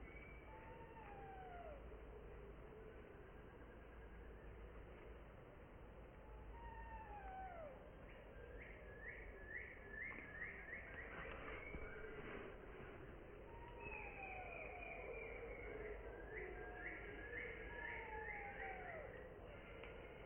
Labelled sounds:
Mottled Owl (Strix virgata)
- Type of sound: call
- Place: Barro Colorado Nature Monument, Colón, Panama
- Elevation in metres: 70
- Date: 2015-04-09 06:00
- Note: Unknown species gives descending calls at 0:00, 0:06, 0:13 and 0:17. Recorded at this site on multiple occasions, but always early in the morning (before dawn), possibly an owl? Recorded in 60 year-old secondary forest. High filter used to remove wind noise